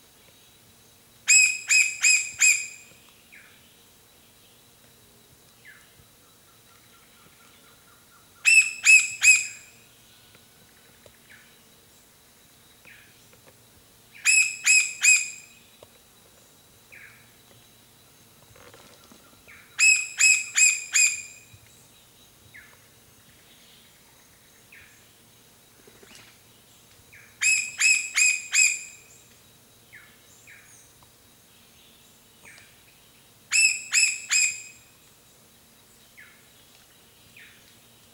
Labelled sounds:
Ochre-backed Woodpecker (Celeus ochraceus)
- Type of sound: song